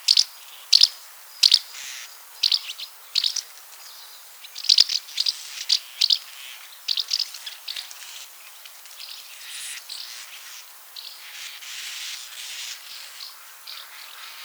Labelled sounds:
Common House Martin (Delichon urbicum)
- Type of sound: call, flight call
- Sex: female, male
- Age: adult, juvenile
- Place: Hofesche, ISW Kraft Zaunbau, Oberhausen, Oberbayern, Bayern, Germany
- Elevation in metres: 650
- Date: 2023-08-11 10:32
- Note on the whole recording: Every year at the end of summer, swallows gather at the Oberhauser Weiher, especially in a large old ash tree, here about 100 House Martins. Interesting, the low "gnätsch" sounds between the flight and landing calls. Aggression?